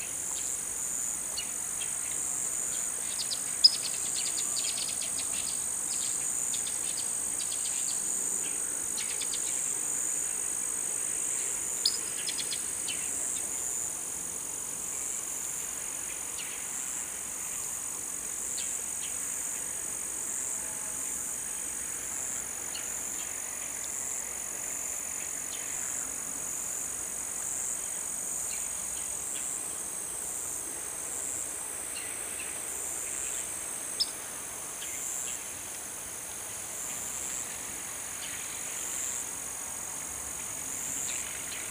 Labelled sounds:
Solitary Sandpiper (Tringa solitaria)
- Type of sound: call